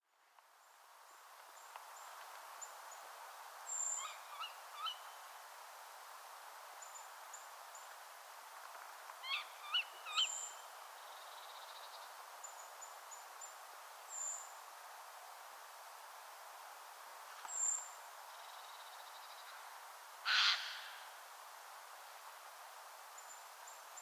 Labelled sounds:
Eurasian Jay (Garrulus glandarius)
- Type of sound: call, mimicry/imitation
- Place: Sandemar, Sweden
- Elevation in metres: 10
- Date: 2021-01-24 12:30
- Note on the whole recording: Regular harsh call as well as a higher call, possibly mimicry